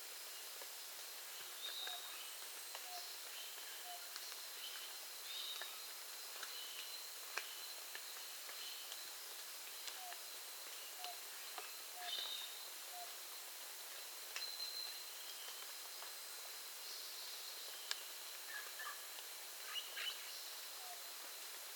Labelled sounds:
Amazonian Antpitta (Hylopezus berlepschi)
- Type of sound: song